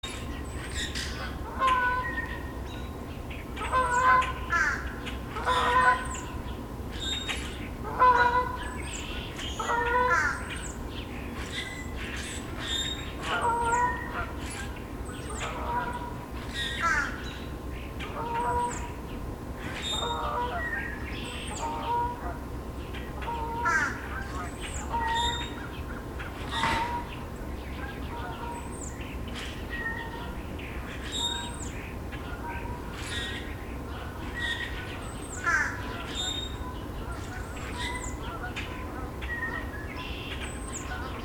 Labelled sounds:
Canada Goose (Branta canadensis)
- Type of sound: flight call
- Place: Oyster Bay, Nassau, New York, United States
- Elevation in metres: 10
- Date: 2015-03-13 12:00